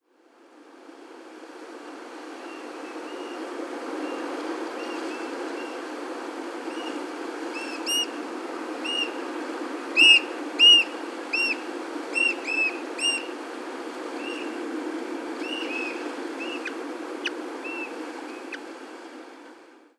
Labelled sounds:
Blackish Oystercatcher (Haematopus ater)
- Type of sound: call, flight call, flight calls, fight calls
- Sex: female, male, uncertain
- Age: adult
- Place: Isla Chungungo, Chile
- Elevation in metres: 30
- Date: 2020-01-06 07:00
- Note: ID recognition through field experience